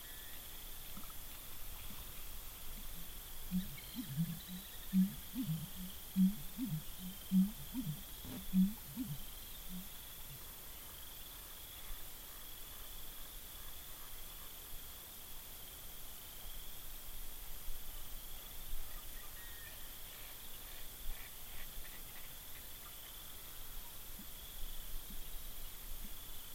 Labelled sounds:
American Bittern (Botaurus lentiginosus)
- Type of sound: pump-er-lunk